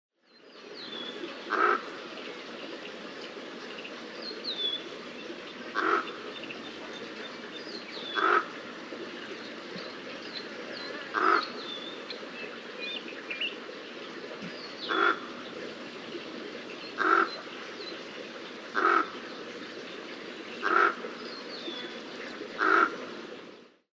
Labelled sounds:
Pied Crow (Corvus albus)
- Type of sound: call
- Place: Spioenkop Dam area, Kwazulu-Natal, South Africa
- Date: 2014-10-27 14:00